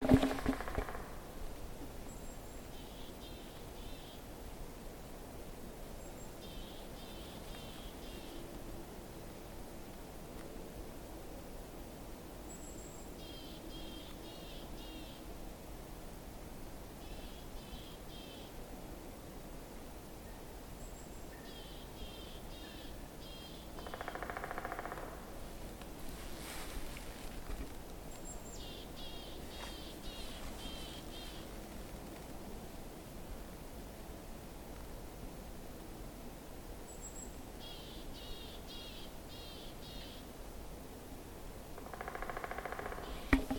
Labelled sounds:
Eurasian Three-toed Woodpecker (Picoides tridactylus)
- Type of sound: call, drumming
- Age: adult
- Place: Styggkärrets Naturreservat, Sweden
- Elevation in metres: 70
- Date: 2021-03-05 06:30